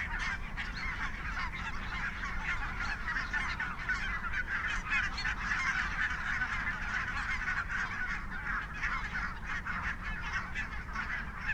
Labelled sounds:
Barnacle Goose (Branta leucopsis)